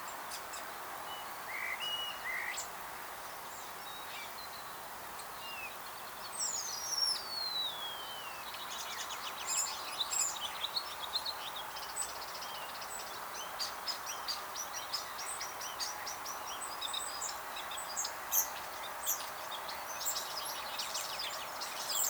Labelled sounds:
Common Starling (Sturnus vulgaris)